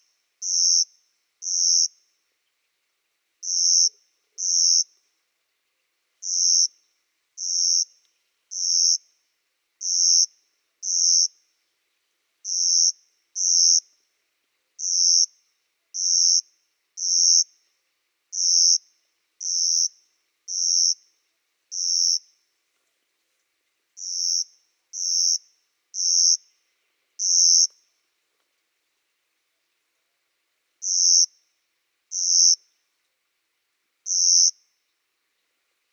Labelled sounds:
Baikal Bush Warbler (Locustella davidi)
- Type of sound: song